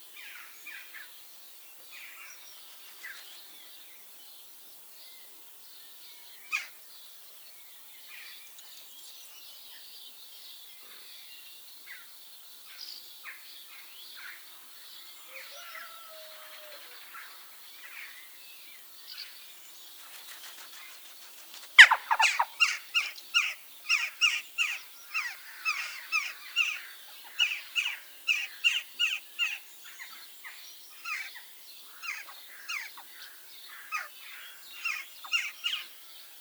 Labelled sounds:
Western Jackdaw (Coloeus monedula)